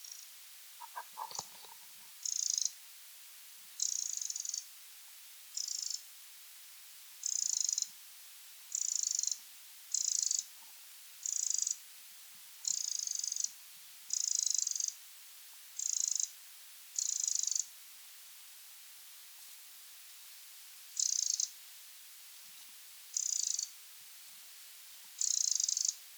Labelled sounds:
Eurasian Wren (Troglodytes troglodytes)
- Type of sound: song
- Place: Gmina Łabowa (near Kotów), nowosądecki, Małopolskie, Poland
- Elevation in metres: 700
- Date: 2021-03-13 08:30